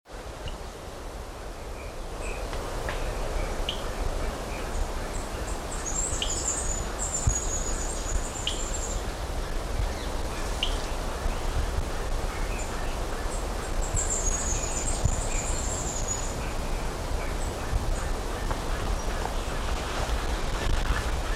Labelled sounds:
Andean Guan (Penelope montagnii)
- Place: Quebrada San José, Colombia
- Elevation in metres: 2600
- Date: 1998-07-16